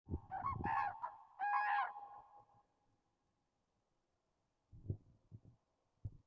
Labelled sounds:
Common Crane (Grus grus)
- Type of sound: alarm call
- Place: Ljungby Municipality, Kronobergs län, Sweden
- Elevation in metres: 160
- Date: 2019-03-16 18:00
- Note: Male calling. Distance app. 200 m. Female flying around. Black Grouse and Song Trush are heard on some of my recordings here